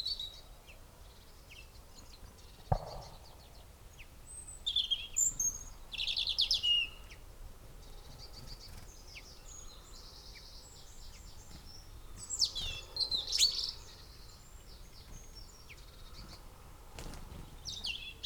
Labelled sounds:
European Robin (Erithacus rubecula)
- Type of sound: song